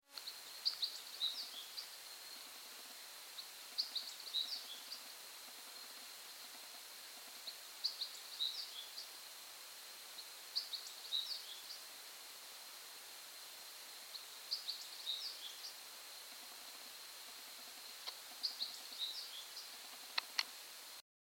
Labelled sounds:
Purple-throated Euphonia (Euphonia chlorotica)
- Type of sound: song
- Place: Belo Oriente, Minas Gerais, Brazil
- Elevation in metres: 260
- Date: 2014-04-08 10:00